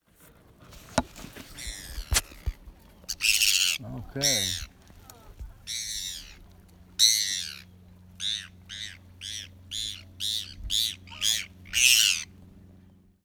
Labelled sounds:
Bonaparte's Gull (Chroicocephalus philadelphia)
- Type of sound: alarm call
- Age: adult
- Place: Anchorage, Anchorage Municipality, Alaska, United States
- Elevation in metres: 0
- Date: 2023-06-18 13:00
- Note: Bird was dive bombing me as I was in its territory and young were present